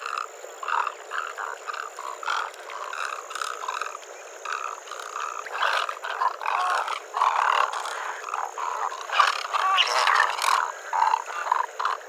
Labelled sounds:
Great Egret (Ardea alba)
- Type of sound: call